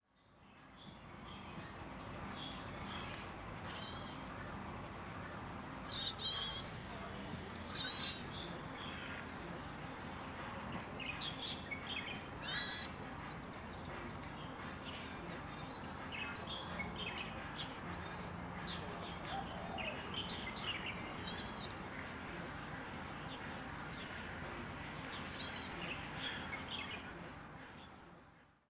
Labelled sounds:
Varied Tit (Sittiparus varius)
- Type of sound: call, wing beats
- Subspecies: varius
- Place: Qingjian Park, Shanghai, China
- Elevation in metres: 10
- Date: 2023-12-14 09:28